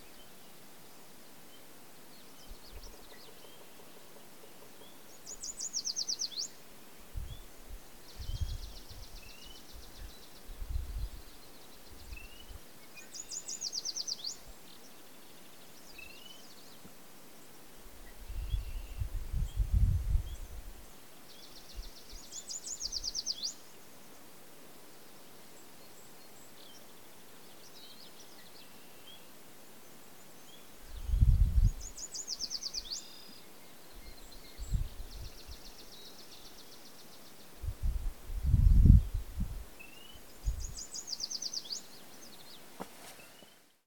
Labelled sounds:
American Yellow Warbler (Setophaga aestiva)
- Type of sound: song